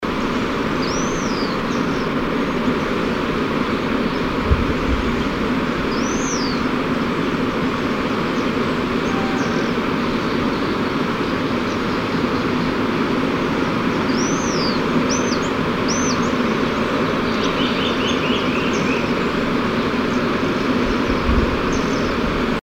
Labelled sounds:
Slaty-backed Chat-Tyrant (Ochthoeca cinnamomeiventris)
- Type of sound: song
- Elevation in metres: 2035
- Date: 1991-08-23 06:08